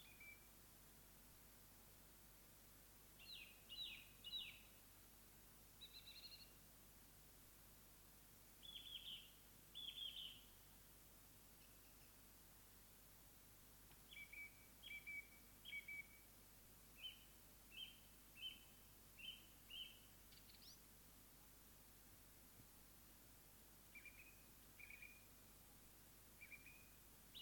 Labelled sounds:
Song Thrush (Turdus philomelos)
- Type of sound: song